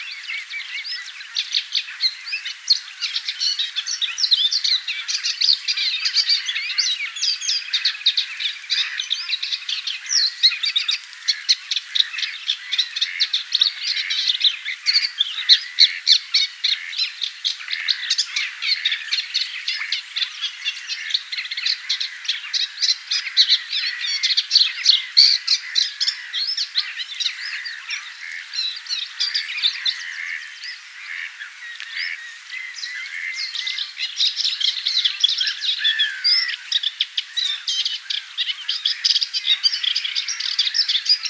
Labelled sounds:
Moustached Warbler (Acrocephalus melanopogon)
- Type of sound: song
- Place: Vauvert, Gard, Occitanie, France
- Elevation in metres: 0
- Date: 2017-03-11 06:30